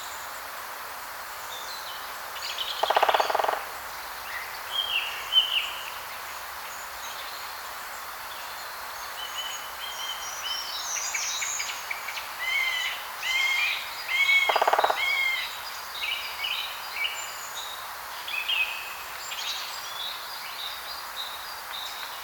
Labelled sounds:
Great Spotted Woodpecker (Dendrocopos major)